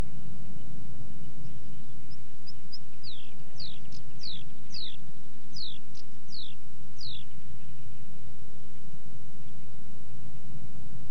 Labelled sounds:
European Stonechat (Saxicola rubicola)
- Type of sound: song
- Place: Tacumshane, Wexford, County Wexford, Ireland
- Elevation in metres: 0
- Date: 2022-05-02 07:30